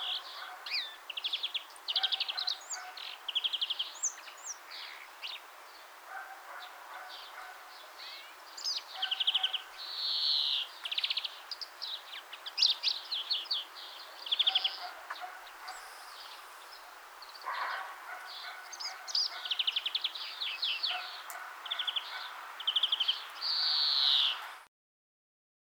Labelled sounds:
European Greenfinch (Chloris chloris)
- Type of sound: song